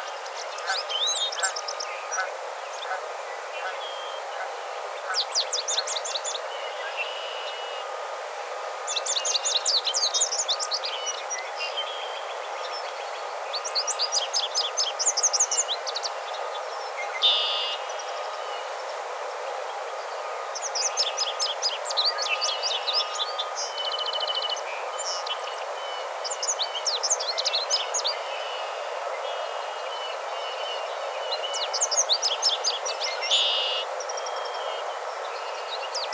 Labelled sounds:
American Goldfinch (Spinus tristis)
- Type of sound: song